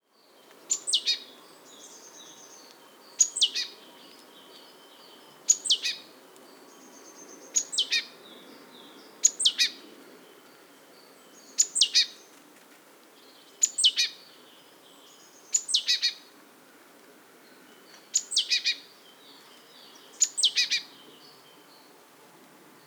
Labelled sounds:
Great Tit (Parus major)
- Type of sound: alarm call
- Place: Penne, Tarn, Occitanie, France
- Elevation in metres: 120
- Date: 2017-01-22 14:50
- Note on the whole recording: Mimicry of Marsh Tit (Poecile palustris). High-pass filtered (1000Hz, 12dB)